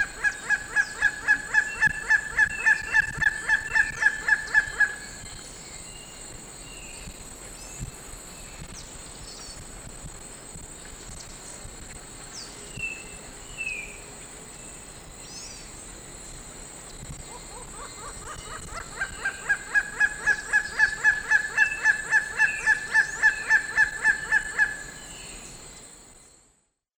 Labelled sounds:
Grey-headed Kite (Leptodon cayanensis)
- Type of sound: song